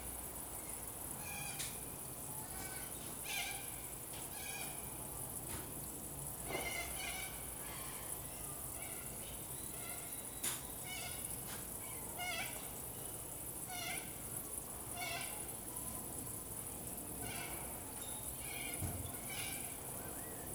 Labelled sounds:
Little Corella (Cacatua sanguinea)
- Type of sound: call